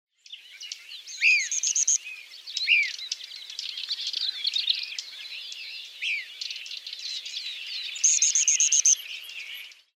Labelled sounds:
Plain-mantled Tit-Spinetail (Leptasthenura aegithaloides)